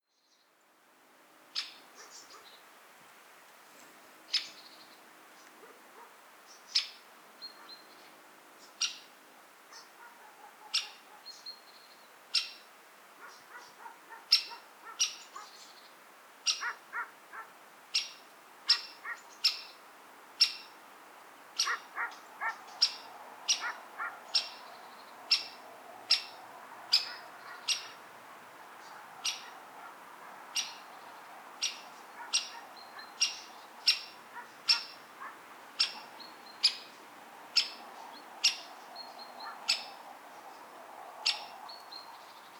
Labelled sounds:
Great Spotted Woodpecker (Dendrocopos major)
- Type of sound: call
- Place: Sceautres, Ardèche, Auvergne-Rhône-Alpes, France
- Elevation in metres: 480
- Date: 2020-12-31 16:00